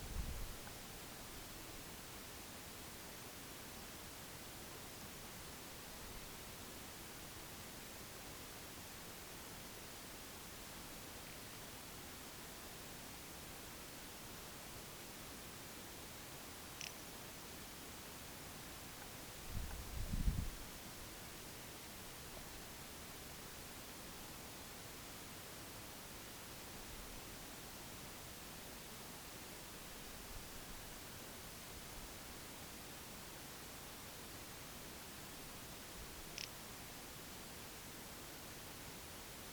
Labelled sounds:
Little Bustard (Tetrax tetrax)
- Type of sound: song